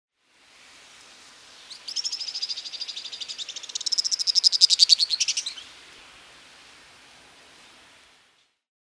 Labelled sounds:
White-throated Swift (Aeronautes saxatalis)
- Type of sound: flight call
- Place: Kwaamii Point, near Mt. Laguna, San Diego County, California, United States
- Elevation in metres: 1700
- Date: 2020-04-24 06:46